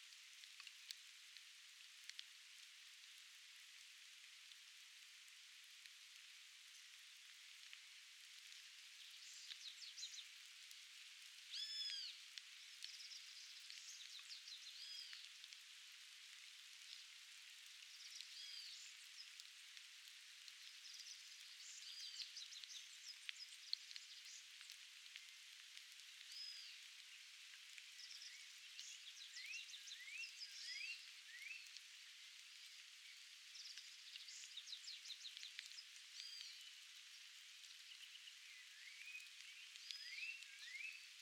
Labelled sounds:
Great Kiskadee (Pitangus sulphuratus)
- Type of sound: call